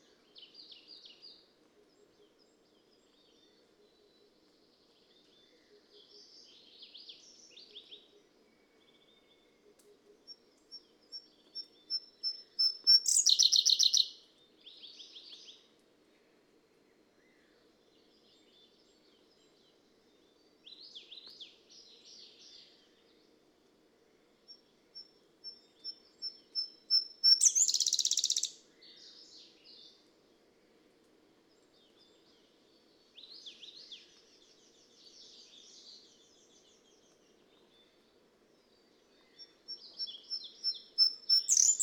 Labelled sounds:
Indian Blue Robin (Larvivora brunnea)
- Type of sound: song